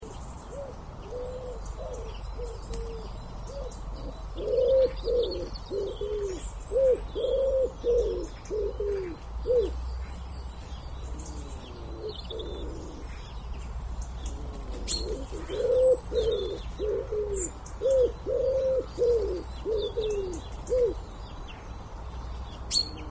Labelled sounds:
Common Wood Pigeon (Columba palumbus)
- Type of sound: song
- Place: Ninfield, East Sussex, United Kingdom
- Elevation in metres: 180
- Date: 2010-02-10 08:40